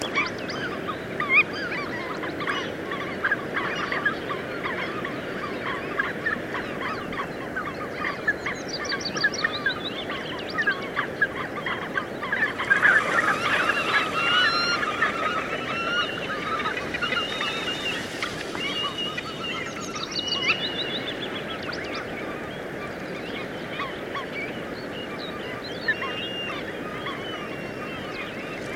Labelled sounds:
Red Knot (Calidris canutus)
- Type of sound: alarm call, call, flight call
- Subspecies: islandica
- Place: TISNES, TROMSOE, Norway
- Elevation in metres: 0
- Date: 2013-05-20 04:30
- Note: Telinga LS-10, Zoom H4n handheld on mudflat ab. 30 meters away from feeding flock